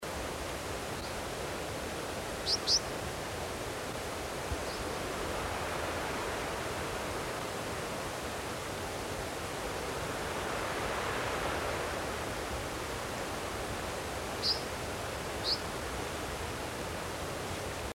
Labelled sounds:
Pale-footed Swallow (Orochelidon flavipes)
- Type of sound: flight call
- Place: Zamora-Chinchipe: Reserva Tapichalaca, near Q. Cristopher Parson, Ecuador
- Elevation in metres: 2150
- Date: 2004-02-09 16:08